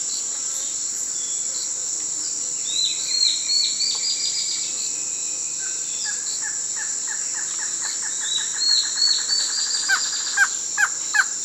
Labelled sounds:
Natterer's Slaty Antshrike (Thamnophilus stictocephalus)
- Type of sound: song